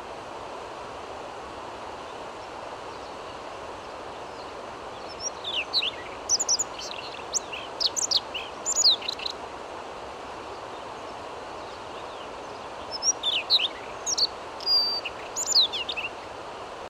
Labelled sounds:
Siberian Rubythroat (Calliope calliope)
- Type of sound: song